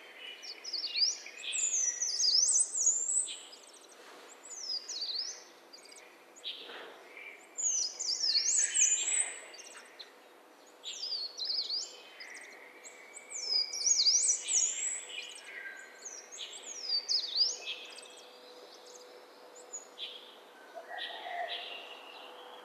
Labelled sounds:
Yellow-browed Warbler (Phylloscopus inornatus)